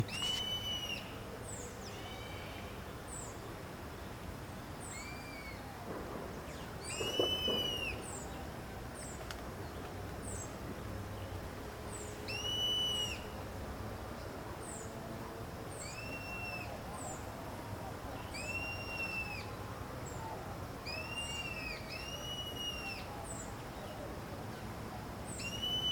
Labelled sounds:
Rusty-margined Flycatcher (Myiozetetes cayanensis)
- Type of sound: song
- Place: Cortijo de San José, Sabaneta, Antioquia, Colombia
- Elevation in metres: 1700
- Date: 2013-12-01 15:50